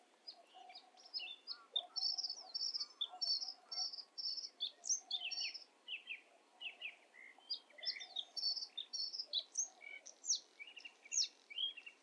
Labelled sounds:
Bluethroat (Luscinia svecica)
- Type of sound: song
- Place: Oder-Spree (near Storkow (Mark)), Brandenburg, Germany
- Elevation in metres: 40
- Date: 2020-03-28 05:29